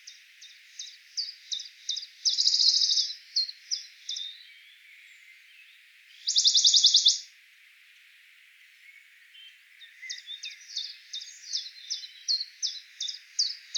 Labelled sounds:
Western Bonelli's Warbler (Phylloscopus bonelli)
- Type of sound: song